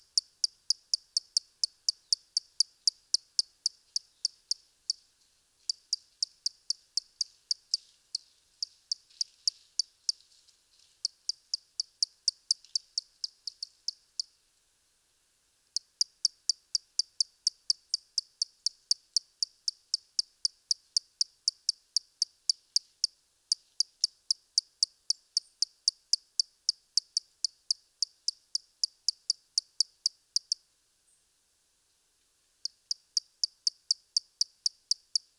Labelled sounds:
White-eared Hummingbird (Basilinna leucotis)
- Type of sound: song
- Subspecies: leucotis
- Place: Oax, Mex, arroyo Guacamayas, Mexico
- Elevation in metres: 2700
- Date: 2021-01-01 09:00